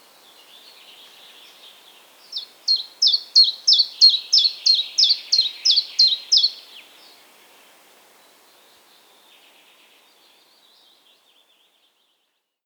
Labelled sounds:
Common Chiffchaff (Phylloscopus collybita)
- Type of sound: song